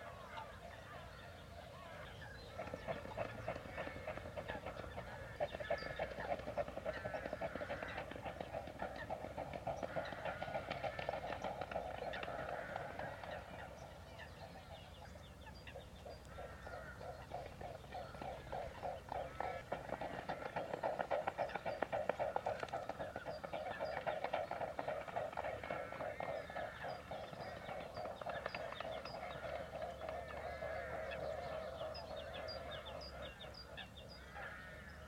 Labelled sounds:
Mute Swan (Cygnus olor)